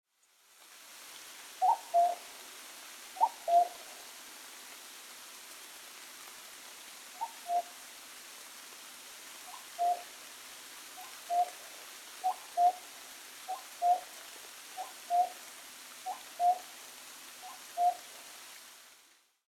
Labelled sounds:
Common Cuckoo (Cuculus canorus)
- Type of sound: song
- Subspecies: canorus
- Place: Cape Nanhui, China
- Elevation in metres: 0
- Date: 2019-06-20 15:00